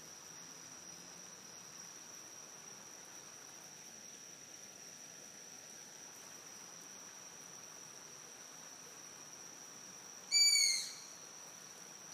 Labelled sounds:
Striped Owl (Asio clamator)
- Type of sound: llamado